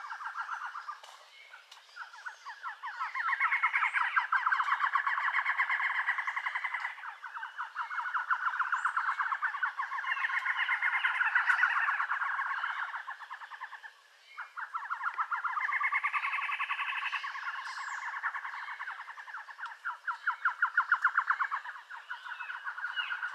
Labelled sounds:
Citreoline Trogon (Trogon citreolus)